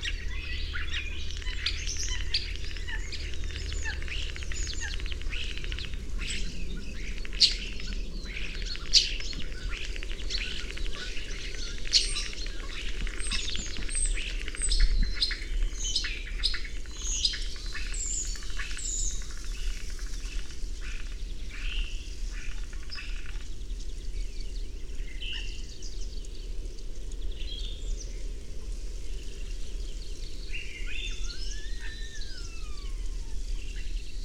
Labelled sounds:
Common Starling (Sturnus vulgaris)
- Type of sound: song